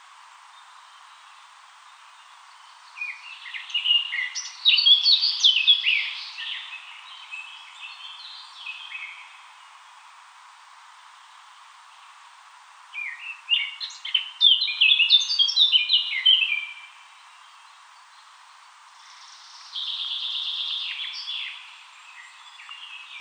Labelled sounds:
Eurasian Blackcap (Sylvia atricapilla)
- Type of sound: song